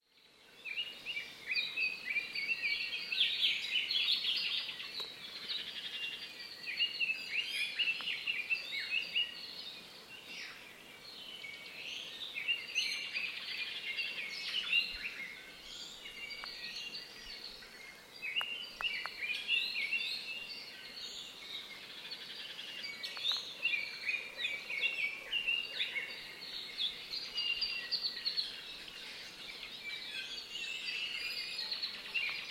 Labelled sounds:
Akiapolaau (Hemignathus wilsoni)
- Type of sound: song
- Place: Kipuka Ahiu, Northwest Fragment, Hawaii County, Hawaii, United States
- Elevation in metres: 1800
- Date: 2010-02-15 14:43